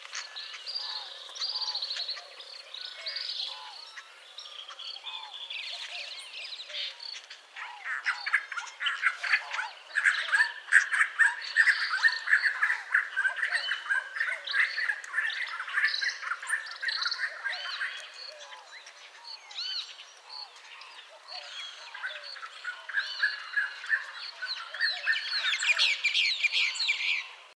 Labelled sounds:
Giant Wren (Campylorhynchus chiapensis)
- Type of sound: call, song
- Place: nr Puerto Arista, Chiapas, Mexico
- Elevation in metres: 10
- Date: 2015-03-30 08:16
- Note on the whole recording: calls, then chorus after 0:28; 2nd recording of these birds